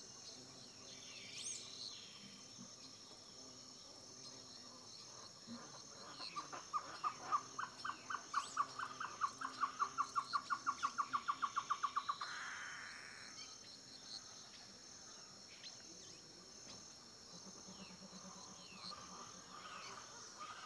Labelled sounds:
Great Antshrike (Taraba major)
- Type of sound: song